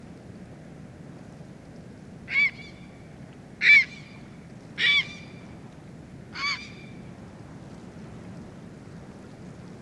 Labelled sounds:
Grey Heron (Ardea cinerea)
- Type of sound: nocturnal flight call
- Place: Ballyvoge, Cork, County Cork, Ireland
- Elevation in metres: 50
- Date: 2022-05-10 02:00